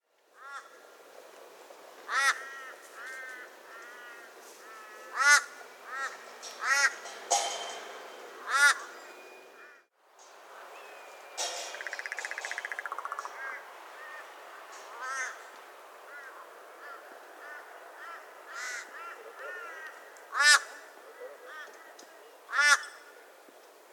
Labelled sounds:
Torresian Crow (Corvus orru)
- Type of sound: call
- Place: Musgrave Roadhouse, Queensland, Australia
- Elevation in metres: 80
- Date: 2013-07-26 08:00